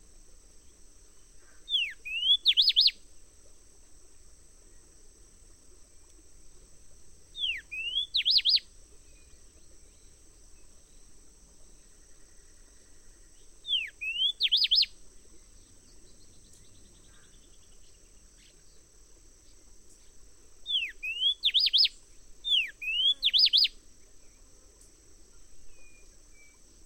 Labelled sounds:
Happy Wren (Pheugopedius felix)
- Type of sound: song